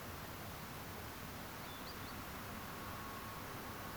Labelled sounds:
Green Sandpiper (Tringa ochropus)
- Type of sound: nocturnal flight call
- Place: Arrondissement d'Épinal (near Remiremont), Vosges, Grand Est, France
- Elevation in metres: 400
- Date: 2023-07-21 05:00